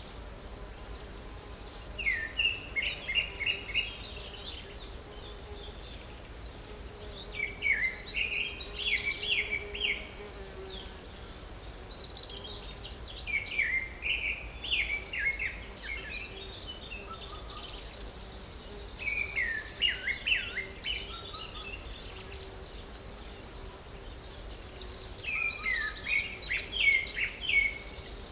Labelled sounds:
Grey-backed Thrush (Turdus hortulorum)
- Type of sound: song